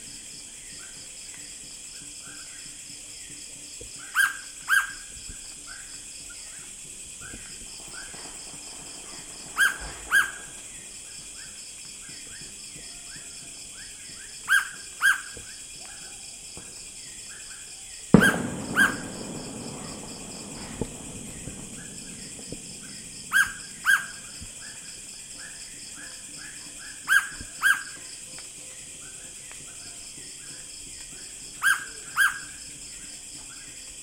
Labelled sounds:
Hooded Pitta (Pitta sordida)
- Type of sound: song